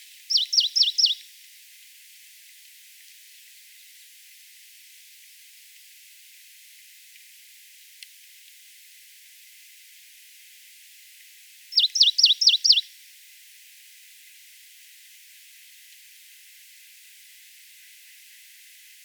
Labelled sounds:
Dusky Warbler (Phylloscopus fuscatus)
- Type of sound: song
- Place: Baikal Ringing Station, Tankhoy, Irkutsk, Russian Federation
- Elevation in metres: 440
- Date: 2018-06-09 07:24